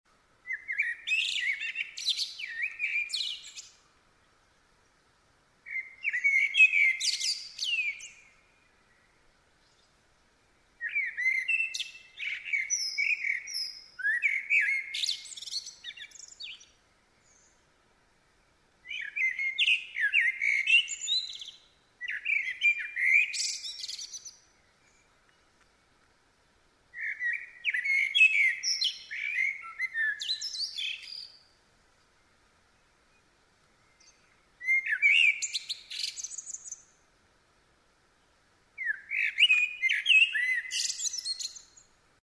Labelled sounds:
Common Blackbird (Turdus merula)
- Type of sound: song
- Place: Uppsala, Sweden
- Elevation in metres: 50
- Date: 2011-06-22 02:00
- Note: Different bird than on XC83184 and XC83185